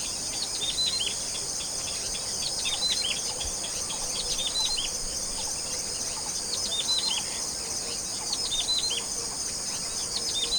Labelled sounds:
Slaty-breasted Rail (Lewinia striata)
- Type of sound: song